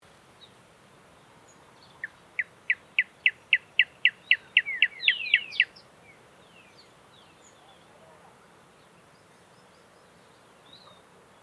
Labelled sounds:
Elegant Crescentchest (Melanopareia elegans)
- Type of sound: song
- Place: Ayampe south end, Santa Elena Province, Ecuador
- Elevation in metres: 60
- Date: 2022-02-28 10:00
- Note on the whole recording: About 5m away in dry scrub vegetation